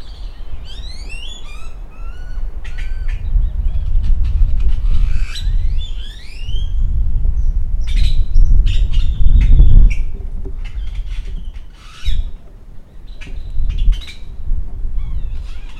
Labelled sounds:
Great-tailed Grackle (Quiscalus mexicanus)